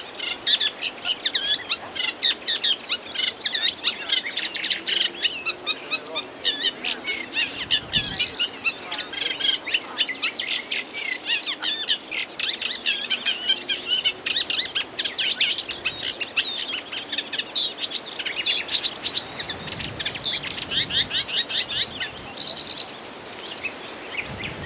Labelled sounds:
Eurasian Reed Warbler (Acrocephalus scirpaceus)
- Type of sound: song